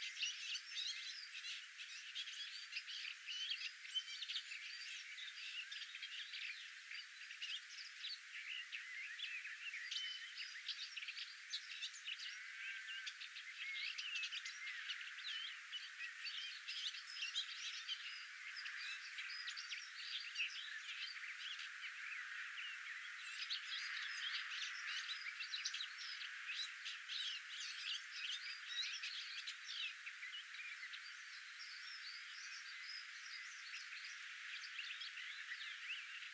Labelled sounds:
Eastern Olivaceous Warbler (Iduna pallida)
- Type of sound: song